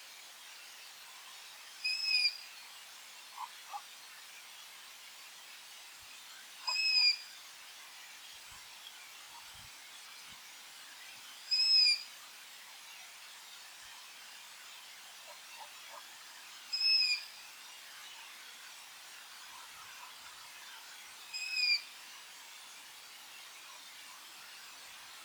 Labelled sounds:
Long-eared Owl (Asio otus)
- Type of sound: begging call